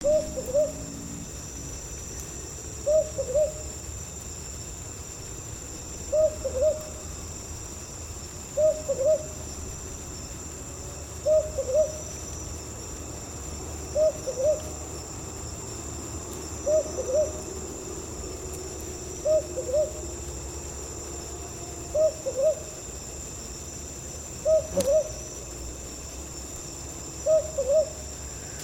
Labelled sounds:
Timor Boobook (Ninox fusca)
- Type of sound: call
- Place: oelnasi Timor, Indonesia
- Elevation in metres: 500
- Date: 2015-09-24 19:00